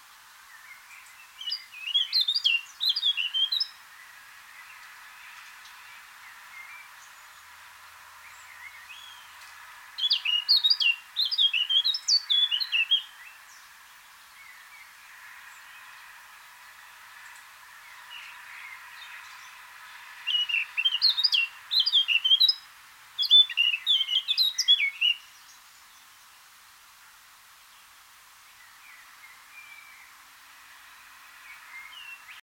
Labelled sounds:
Eurasian Blackcap (Sylvia atricapilla)
- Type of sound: song